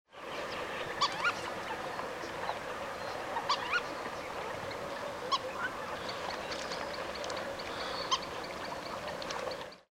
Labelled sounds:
White-tailed Lapwing (Vanellus leucurus)
- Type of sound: call
- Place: Keoladeo National Park, Bharatpur, Rajasthan, India
- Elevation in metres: 170
- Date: 2019-02-19 11:15